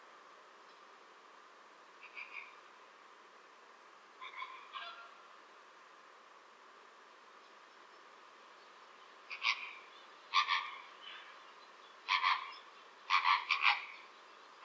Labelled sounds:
Greater Flamingo (Phoenicopterus roseus)
- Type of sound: nocturnal flight call
- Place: Plaça Vila VNG - Catalunya, Spain
- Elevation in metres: 20
- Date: 2021-04-08 02:15
- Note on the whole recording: 4 individuals aprox